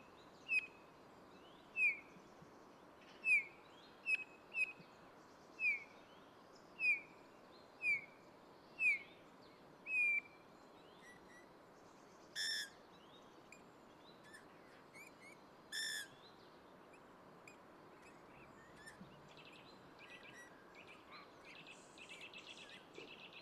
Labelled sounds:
Eurasian Bullfinch (Pyrrhula pyrrhula)
- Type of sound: song